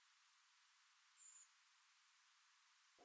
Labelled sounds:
Redwing (Turdus iliacus)
- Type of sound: nocturnal flight call
- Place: Charchilla, Jura, Bourgogne-Franche-Comté, France
- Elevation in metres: 550
- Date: 2020-11-03 23:00